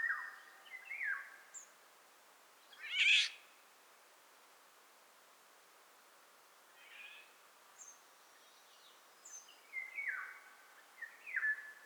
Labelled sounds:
Eurasian Golden Oriole (Oriolus oriolus)